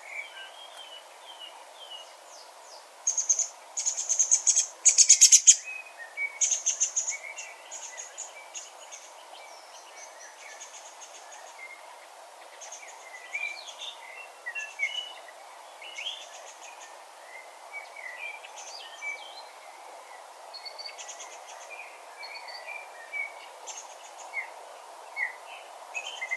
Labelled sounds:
Song Thrush (Turdus philomelos)